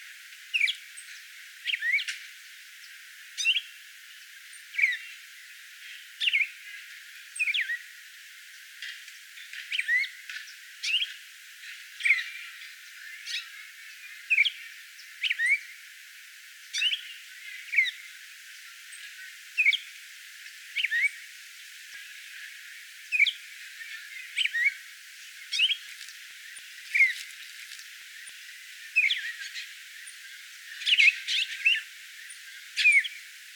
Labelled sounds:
Red-crested Cardinal (Paroaria coronata)
- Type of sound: song
- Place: Ubajay, Colón Department, Entre Ríos Province, Argentina
- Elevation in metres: 40
- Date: 2023-07-17 09:30